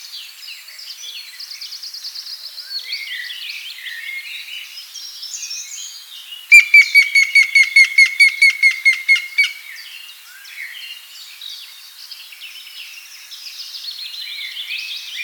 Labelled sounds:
Grey-headed Woodpecker (Picus canus)
- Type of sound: song